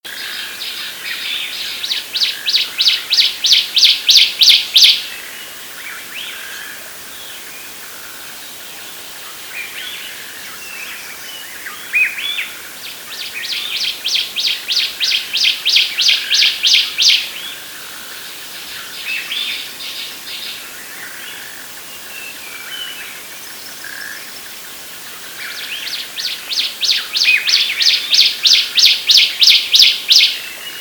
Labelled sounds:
Evergreen Forest Warbler (Bradypterus lopezi)
- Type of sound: song
- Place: Chervemba-area_unspecified_meters, Ndundulu Forest, Udzungwa Mts, Tanzania
- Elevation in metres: 2130
- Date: 1991-09-06 06:42
- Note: The fast and long (more than 3 sec is unusual) song type of the song of the evergreen forest warbler is heard - and an answering individual in the background- the moreau's sunbird (weak) is at 0:23.5